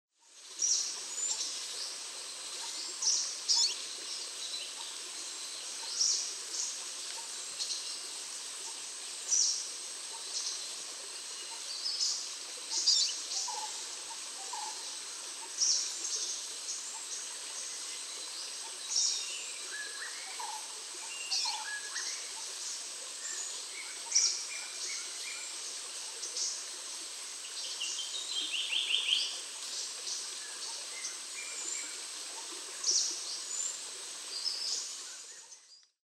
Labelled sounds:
Small Minivet (Pericrocotus cinnamomeus)
- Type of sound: call
- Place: Chinnar Wildlife Sanctuary--Chinnar, Tiruppur County, Tamil Nadu, India
- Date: 2017-04-16 8:30